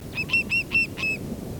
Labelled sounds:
Eurasian Whimbrel (Numenius phaeopus)
- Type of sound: call
- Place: Olio River, Kupang Bay, West Timor, Indonesia
- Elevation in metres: 8
- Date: 2012-08-15 07:00